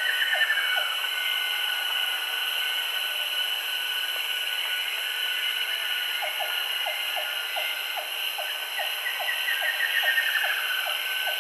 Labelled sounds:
Scarlet-rumped Trogon (Harpactes duvaucelii)
- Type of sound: song